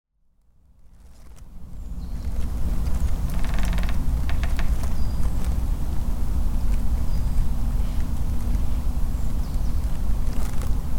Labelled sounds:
Lesser Spotted Woodpecker (Dryobates minor)
- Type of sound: drumming
- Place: Prague, Hlavní město Praha, Prague, Czech Republic
- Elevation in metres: 340
- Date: 2017-02-16 14:00